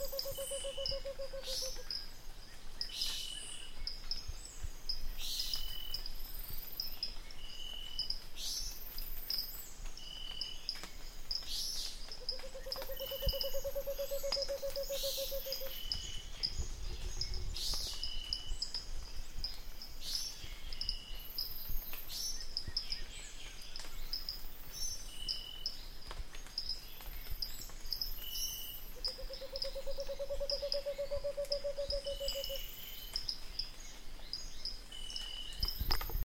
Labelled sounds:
Cinnamon Screech Owl (Megascops petersoni)
- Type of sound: song